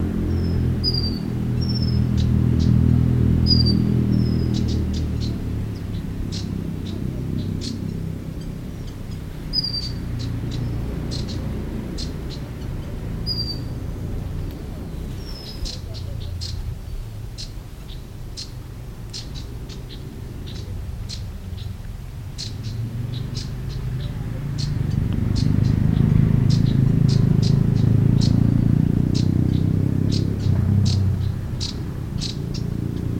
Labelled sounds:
Rufous-faced Warbler (Abroscopus albogularis)
- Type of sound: call, song
- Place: Ren’ai Township, Nantou County, Taiwan
- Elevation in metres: 1900
- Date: 2022-08-30 13:50